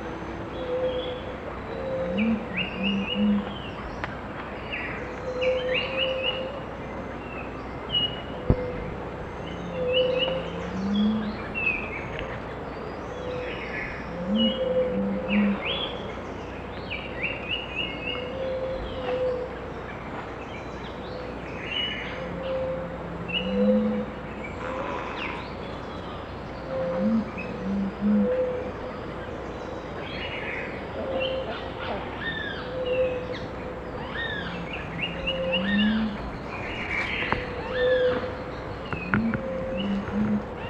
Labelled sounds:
Crestless Curassow (Mitu tomentosum)
- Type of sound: song
- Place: Caño Orosi, Finca Candalayes, Vereda Candalayes, Trinidad, Casanare, Colombia
- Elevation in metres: 180
- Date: 2012-07-15 10:00
- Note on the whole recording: Bosque galeria.Reference:OHMJPLFA2330